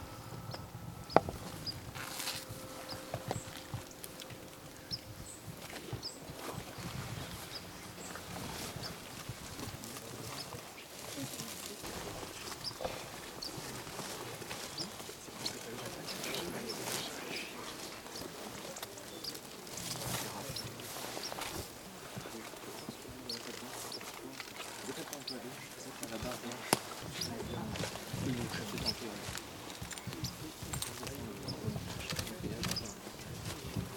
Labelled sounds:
White-throated Sparrow (Zonotrichia albicollis)
- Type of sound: call
- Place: Arrondissement de Brest (near Ushant), Finistere, Brittany, France
- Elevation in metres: 40
- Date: 2021-10-17 13:00